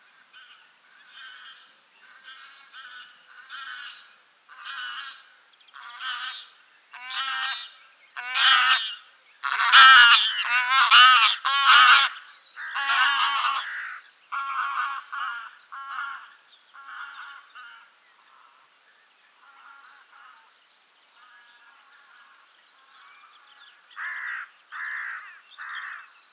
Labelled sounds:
Greylag Goose (Anser anser)
- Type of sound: flight call
- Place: Zellsee, Paterzell, Weilheim-Schongau (near Wessobrunn), Oberbayern, Bayern, Germany
- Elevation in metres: 600
- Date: 2021-04-25 06:52